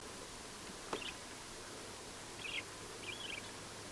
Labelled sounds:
Desert Lark (Ammomanes deserti)
- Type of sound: call, flight call
- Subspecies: payni
- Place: Errachidia Province, Meknès-Tafilalet, Morocco
- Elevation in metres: 850
- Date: 2016-11-17 12:30